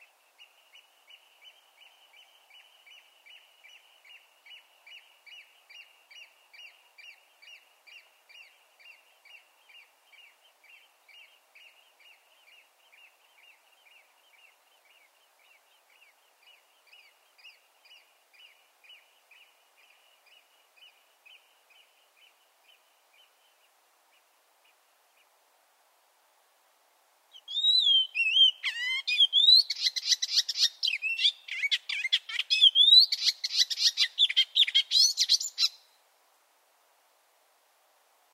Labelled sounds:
Icterine Warbler (Hippolais icterina)
- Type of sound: song